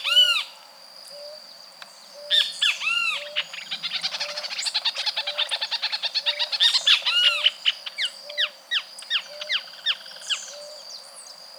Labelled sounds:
Suiriri Flycatcher (Suiriri suiriri)
- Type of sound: song